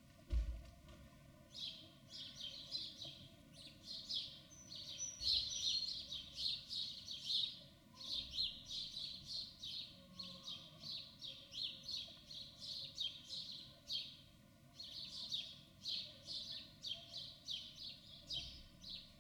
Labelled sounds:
House Sparrow (Passer domesticus)